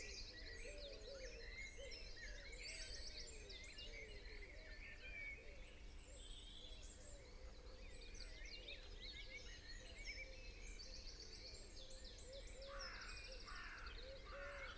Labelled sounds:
Eurasian Wren (Troglodytes troglodytes)
- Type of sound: song